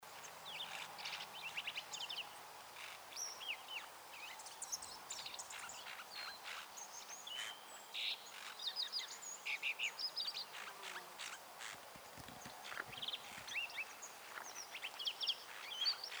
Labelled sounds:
Lark Sparrow (Chondestes grammacus)
- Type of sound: song
- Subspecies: strigatus
- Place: Rodeo, Hidalgo County, New Mexico, United States
- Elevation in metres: 1200
- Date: 2012-09-07 07:26
- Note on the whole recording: chorus of migrant birds, soft song of growls and chatters, perhaps some subsong???